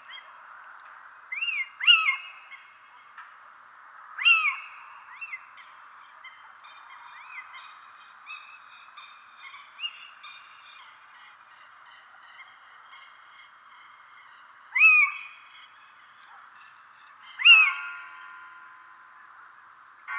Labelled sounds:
Little Owl (Athene noctua)
- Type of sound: song